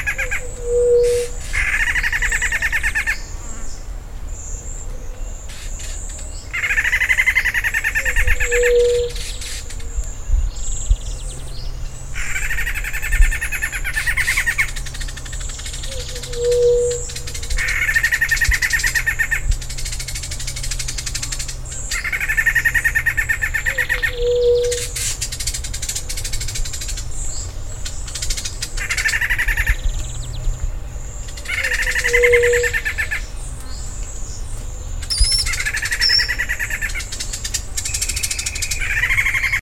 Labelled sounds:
Black-crested Antshrike (Sakesphorus canadensis)
- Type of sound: call